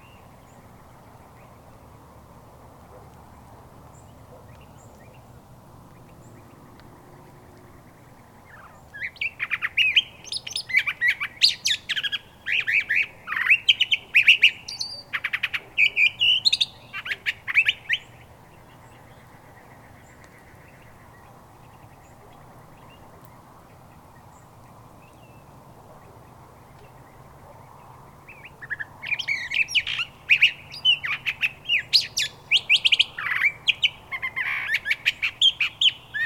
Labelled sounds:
Curve-billed Thrasher (Toxostoma curvirostre)
- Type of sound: song